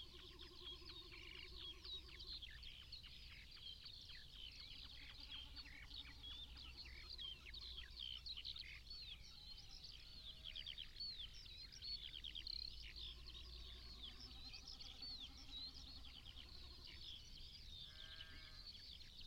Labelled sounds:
Common Snipe (Gallinago gallinago)